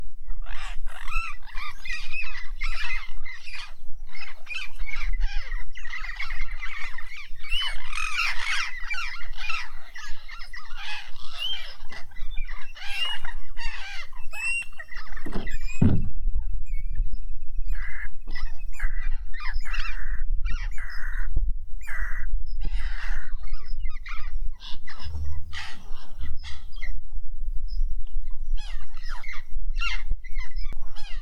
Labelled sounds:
Yellow-faced Parrot (Alipiopsitta xanthops)
- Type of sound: song
- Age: adult
- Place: Santa Rita do Novo Destino, Goiás, Chácara Jayrson, Brazil
- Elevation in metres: 500
- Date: 2021-01-01 6:18
- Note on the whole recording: Havia um bando de aproximadamente 150 indivíduos